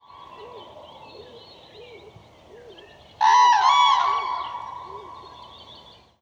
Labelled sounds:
Stock Dove (Columba oenas)
- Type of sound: song
- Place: Ravlunda skjutfält, Skåne, Sweden
- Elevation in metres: 30
- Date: 2019-05-30 07:00